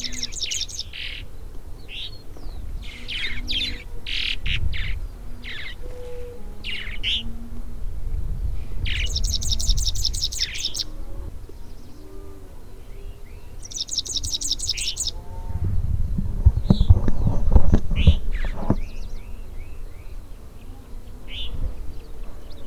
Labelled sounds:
Greater Yellow Finch (Sicalis auriventris)
- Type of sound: song